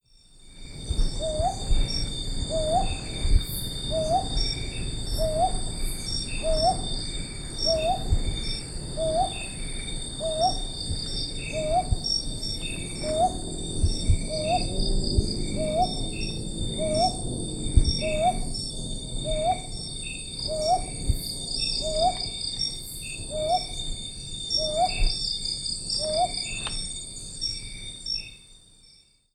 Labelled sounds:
Brown Hawk-Owl (Ninox scutulata)
- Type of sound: song
- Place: Carita, Pandeglang, Banten, Indonesia
- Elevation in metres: 260
- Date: 2015-11-28 20:00